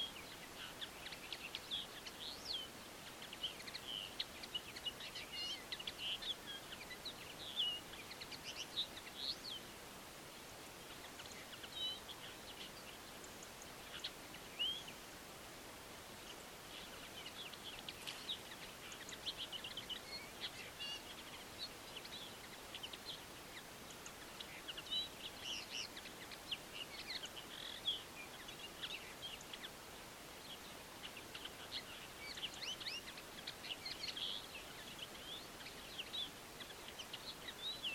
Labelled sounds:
Common Linnet (Linaria cannabina)